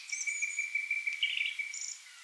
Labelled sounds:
Northern Goshawk (Accipiter gentilis)
- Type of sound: call
- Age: adult
- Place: Hagenheimer Wald Süd (near Hofstetten), Landsberg, Oberbayern, Bayern, Germany
- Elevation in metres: 700
- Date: 2021-03-08 16:37
- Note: cut of a longer recording